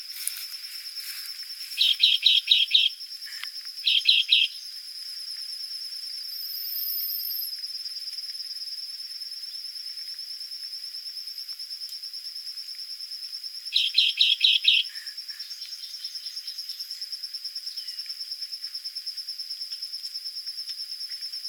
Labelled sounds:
Small Ground Finch (Geospiza fuliginosa)
- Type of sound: call